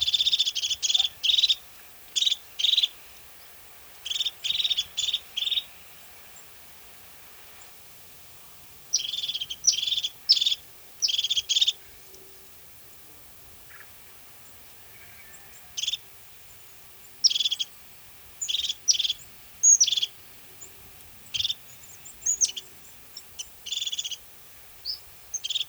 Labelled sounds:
European Crested Tit (Lophophanes cristatus)
- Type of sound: call